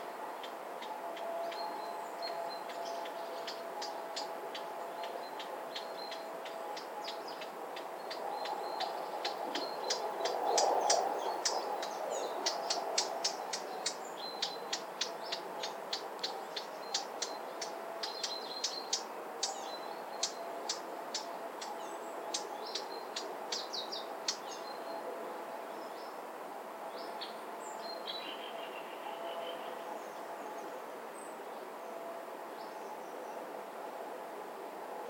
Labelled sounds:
Eurasian Blackcap (Sylvia atricapilla)